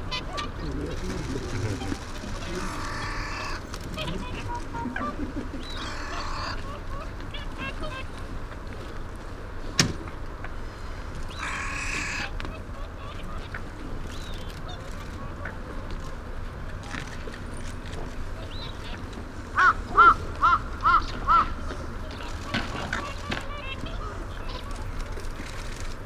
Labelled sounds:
Red-crowned Crane (Grus japonensis)